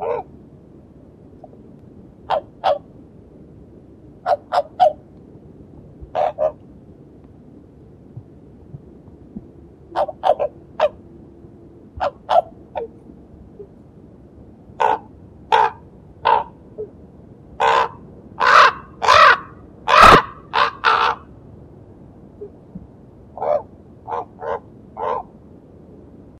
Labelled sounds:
Northern Raven (Corvus corax)
- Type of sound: song